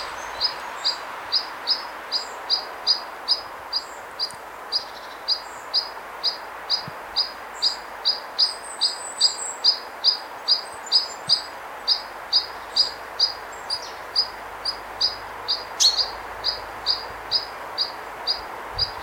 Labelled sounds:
European Pied Flycatcher (Ficedula hypoleuca)
- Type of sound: call